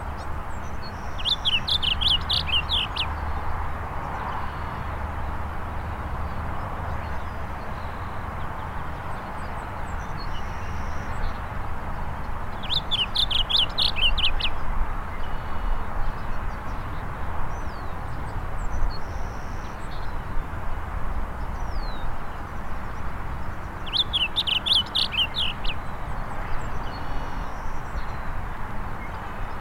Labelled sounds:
Blue Grosbeak (Passerina caerulea)
- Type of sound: song